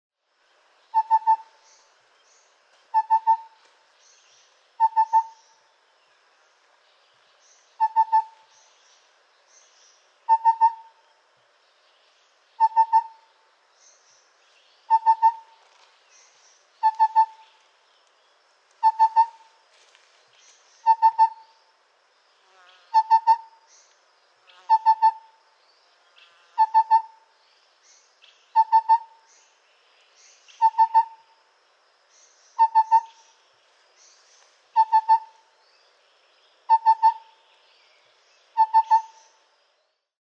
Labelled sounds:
Southern Boubou (Laniarius ferrugineus)